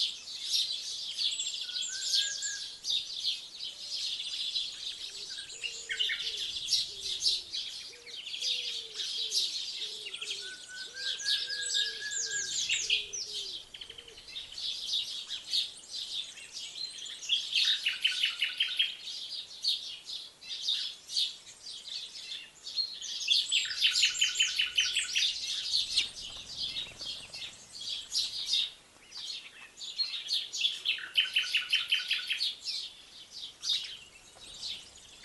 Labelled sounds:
House Sparrow (Passer domesticus)